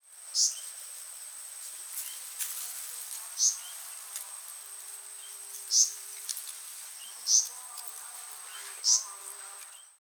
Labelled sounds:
Scarlet-breasted Flowerpecker (Prionochilus thoracicus)
- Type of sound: call
- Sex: male
- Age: adult
- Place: Gunung Kijang trail, Bintan Regency, Riau Islands, Indonesia
- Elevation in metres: 30
- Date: 2024-04-06 17:00